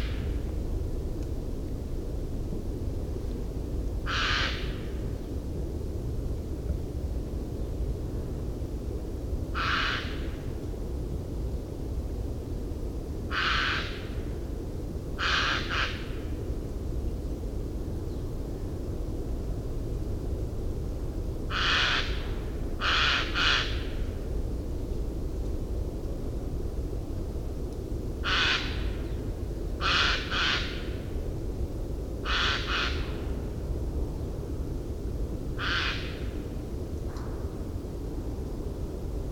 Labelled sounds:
Eurasian Jay (Garrulus glandarius)